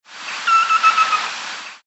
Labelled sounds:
Helmeted Woodpecker (Celeus galeatus)
- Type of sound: song
- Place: PN do Iguazu-Pozo Preto, Parana, Brazil
- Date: 1990-08-08